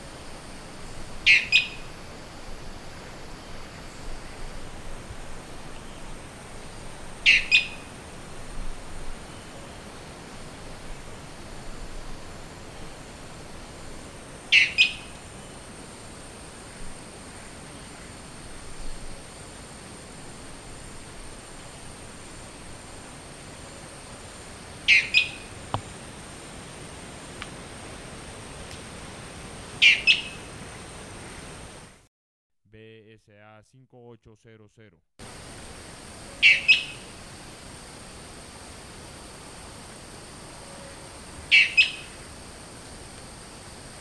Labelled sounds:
Dwarf Tyrant-Manakin (Tyranneutes stolzmanni)